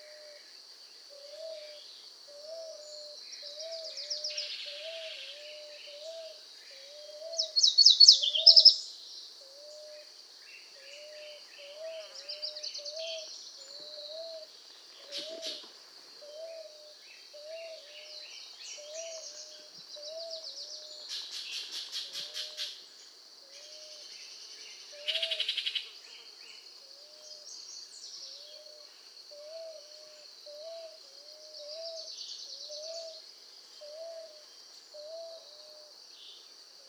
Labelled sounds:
Common Ground Dove (Columbina passerina)
- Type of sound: song